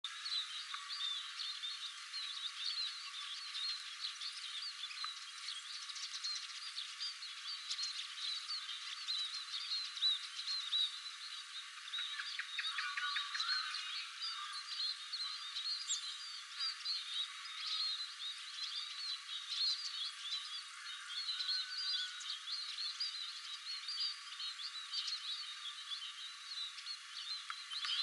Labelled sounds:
White-headed Munia (Lonchura maja)
- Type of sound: call, flight call
- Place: Tembalang, Kota Semarang, Jawa Tengah, Indonesia
- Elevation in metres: 200
- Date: 2007-01-20 15:00
- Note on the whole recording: filtered below 1000 hz